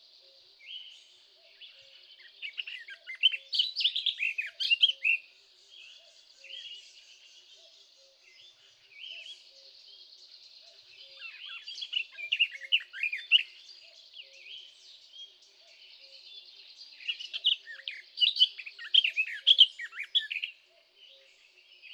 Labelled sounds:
Garden Warbler (Sylvia borin)
- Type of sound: song